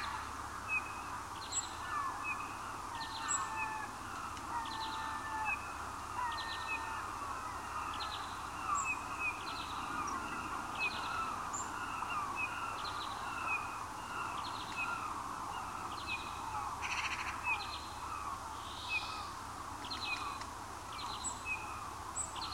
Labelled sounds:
Eurasian Bullfinch (Pyrrhula pyrrhula)
- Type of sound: dawn chorus